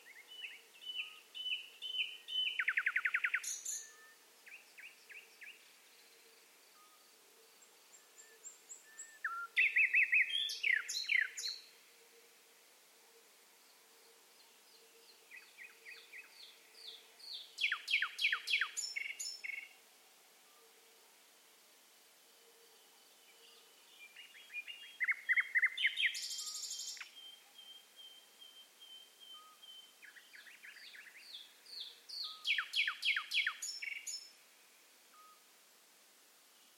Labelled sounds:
Common Nightingale (Luscinia megarhynchos)
- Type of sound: song